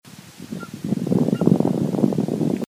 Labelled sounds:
Golden Eagle (Aquila chrysaetos)
- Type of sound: call, flight call
- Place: Sunrise Pass Road, Pinenut Mountains, Lyon County, Nevada, United States
- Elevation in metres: 2100
- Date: 2015-07-17 11:00
- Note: This was one of 3 birds flying over, I believe two juveniles and an adult, not sure which was doing the calling but I think one of the juveniles. The birds were flying directly overhead but a few hundred meters high so the quality is not great due to the distance and the wind in the background. Habitat was a sagebrush and Pinyon-Juniper basin flanked by two ranges with multiple potential breeding cliffs and dominated by sagebrush and P-J forest